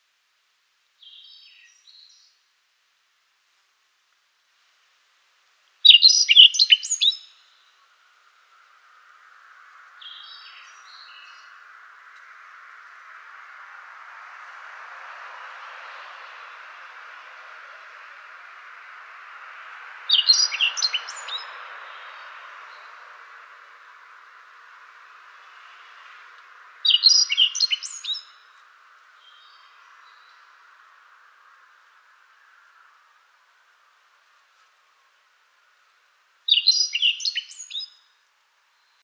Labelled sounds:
Orange-billed Nightingale-Thrush (Catharus aurantiirostris)
- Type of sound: song